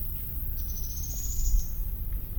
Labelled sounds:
Plain Xenops (Xenops minutus)
- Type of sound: song
- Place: Peninsula south of Fort Kobbe, Panamá, Panama
- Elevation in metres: 20
- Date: 2017-03-14 11:11
- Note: Xenops was foraging about 10 m from me. In the forest southwest of Dreams Resort and Spa Playa Bonita, which is about 7 km east of Veracruz